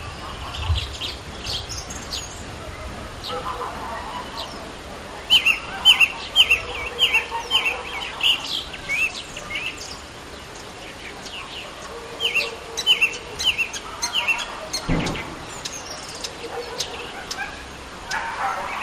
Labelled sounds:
Song Thrush (Turdus philomelos)
- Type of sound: song